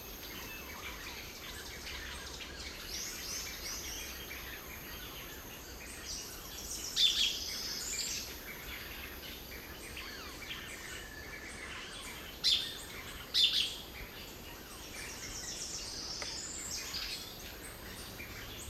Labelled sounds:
Zeledon's Antbird (Percnostola zeledoni)